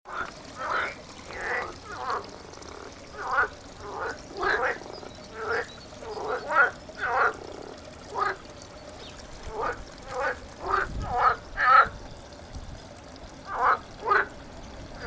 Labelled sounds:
Levante water frog (Pelophylax bedriagae)
- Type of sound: advertisement call, territorial call
- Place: Sarımsaklı salt pans, Turkey
- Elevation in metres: 10
- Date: 2012-04-08 11:00